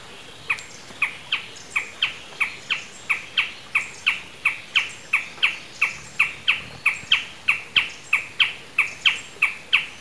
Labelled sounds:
Long-tailed Tapaculo (Scytalopus micropterus)
- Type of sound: song
- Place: Zona Amortiguación PNN Cueva de los Guacharos, El Diviso, Acevedo, Huila, Colombia
- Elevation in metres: 1800
- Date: 2019-11-10 08:51